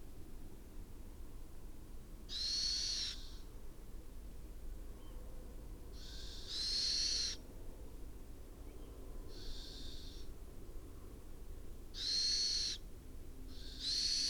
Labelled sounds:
Little Owl (Athene noctua)
- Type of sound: call